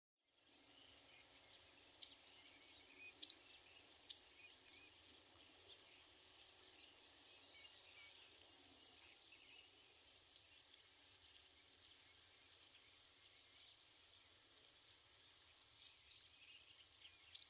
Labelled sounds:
American Bushtit (Psaltriparus minimus)
- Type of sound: call
- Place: Otay Lakes, San Diego Co., California, United States
- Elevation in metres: 140
- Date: 2012-02-22 10:07